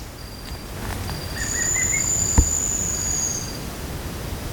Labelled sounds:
Ochre-collared Piculet (Picumnus temminckii)
- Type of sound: song
- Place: PP Urugua-i, Misiones, Argentina
- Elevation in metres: 320
- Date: 2019-04-03 10:30